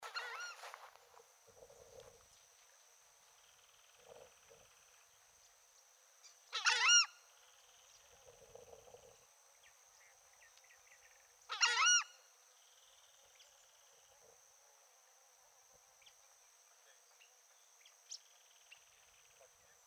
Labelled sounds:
Southern Screamer (Chauna torquata)
- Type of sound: call
- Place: Parque Nacional da Lagoa do Peixe, Tavares, Rio Grande do Sul, Brazil
- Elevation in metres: 20
- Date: 2017-01-22 09:20